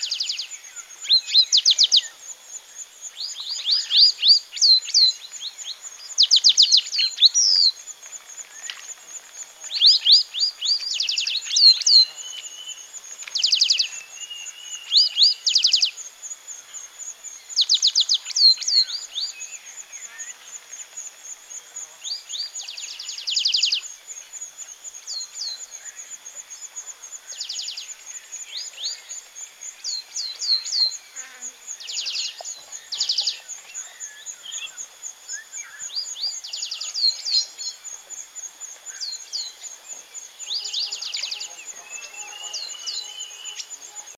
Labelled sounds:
African Pied Wagtail (Motacilla aguimp)
- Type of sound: call